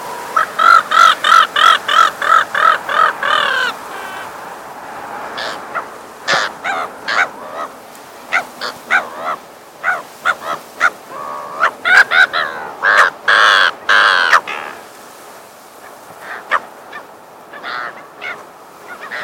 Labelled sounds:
Slender-billed Gull (Chroicocephalus genei)
- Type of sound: call
- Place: Hyères, Var, Provence-Alpes-Côte d'Azur, France
- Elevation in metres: 0
- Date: 2017-04-28 09:00